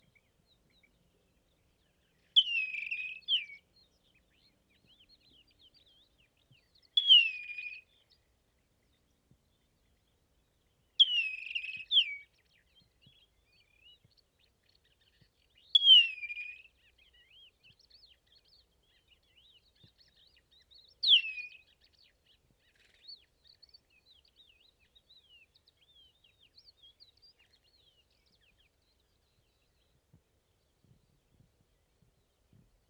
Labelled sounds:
Desert Wheatear (Oenanthe deserti)
- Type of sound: song
- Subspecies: homochroa
- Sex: male
- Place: Province de Guelmim, Guelmim-Oued Noun, Morocco
- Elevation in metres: 260
- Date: 2019-02-19 07:57